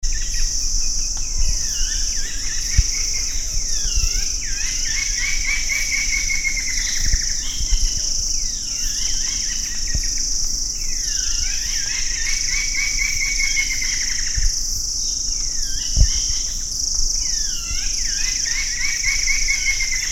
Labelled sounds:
Common Paradise Kingfisher (Tanysiptera galatea)
- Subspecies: doris
- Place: Morotai Island, Morotai Island Regency, North Maluku, Indonesia
- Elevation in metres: 400
- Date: 2016-09-01 08:00